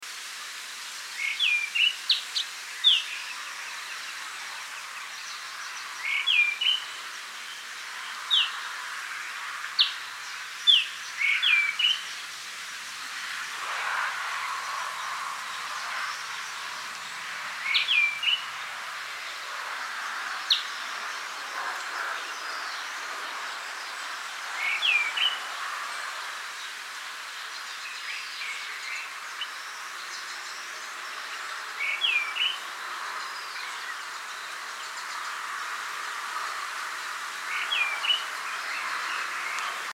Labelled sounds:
Olive Thrush (Turdus olivaceus)
- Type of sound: song
- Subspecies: transvaalensis
- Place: Kruger's Camping, Thaba Chweu Local Municipality, Ehlanzeni, Mpumalanga, South Africa
- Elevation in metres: 1300
- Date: 2019-10-31 05:37